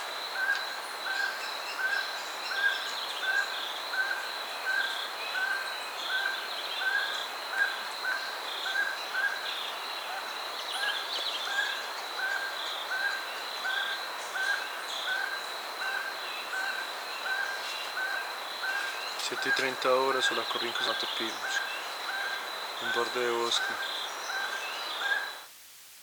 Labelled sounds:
Crimson-rumped Toucanet (Aulacorhynchus haematopygus)
- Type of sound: song